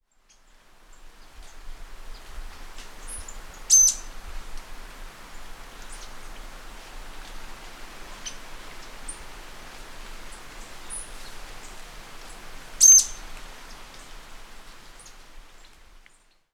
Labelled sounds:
Rufous-breasted Flycatcher (Leptopogon rufipectus)
- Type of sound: song
- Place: Chingaza, Colombia
- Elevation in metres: 2500